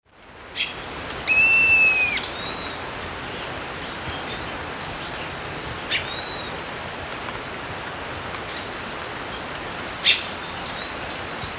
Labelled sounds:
Rusty-margined Flycatcher (Myiozetetes cayanensis)
- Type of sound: call
- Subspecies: hellmayri
- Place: Esmeraldas: ca.26 km W Alto Tambo, 800 m S main road, Ecuador
- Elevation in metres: 200
- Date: 2002-02-15 16:50